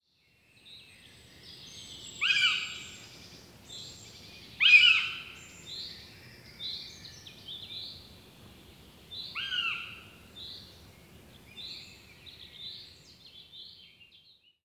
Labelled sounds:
Northern Goshawk (Accipiter gentilis)
- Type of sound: call
- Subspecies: gentilis
- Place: Naturpark Stromberg-Heuchelberg, Baden-Württemberg, Germany
- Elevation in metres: 400
- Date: 2020-05-17 08:23